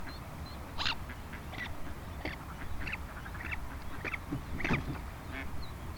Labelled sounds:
Mute Swan (Cygnus olor)
- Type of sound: song
- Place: Ambazac, Haute-Vienne, Nouvelle-Aquitaine, France
- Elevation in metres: 380
- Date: 2021-04-23 22:30